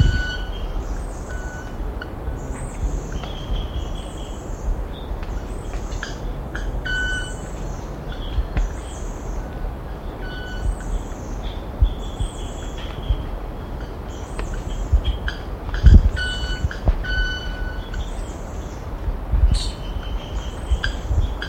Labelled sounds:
Club-winged Manakin (Machaeropterus deliciosus)